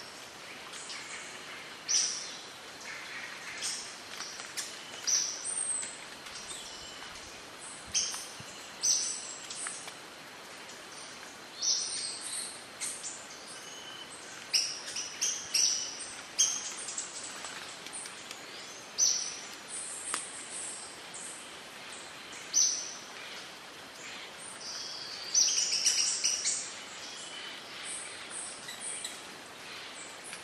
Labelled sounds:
Ornate Flycatcher (Myiotriccus ornatus)
- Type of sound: call